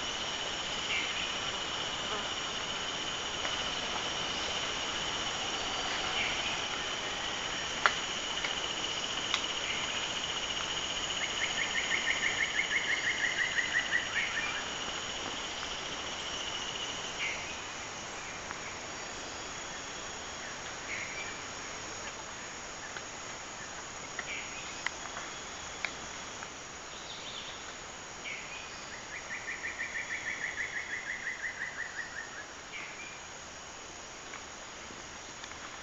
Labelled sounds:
Dwarf Tyrant-Manakin (Tyranneutes stolzmanni)
- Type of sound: song